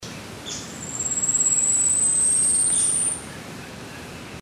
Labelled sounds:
Brown-capped Whitestart (Myioborus brunniceps)
- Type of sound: song
- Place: Jujuy: 4 km WNW monolith in PN Calilegua, Argentina
- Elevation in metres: 1500
- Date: 2000-02-04 09:37
- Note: Same birds as previous recording. Tape ref. A 350